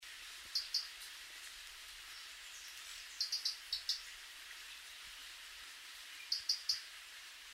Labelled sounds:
Tickell's Blue Flycatcher (Cyornis tickelliae)
- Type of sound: call
- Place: krishnapur Trail, North Goa, Goa, India
- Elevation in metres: 170
- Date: 2017-01-26 12:30